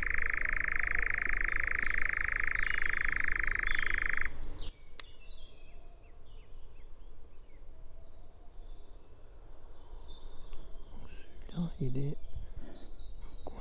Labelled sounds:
European Nightjar (Caprimulgus europaeus)
- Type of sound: song